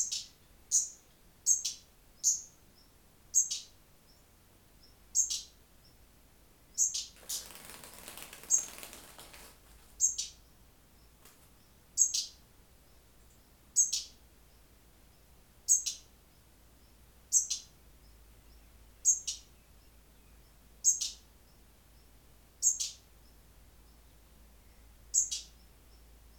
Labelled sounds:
Black Redstart (Phoenicurus ochruros)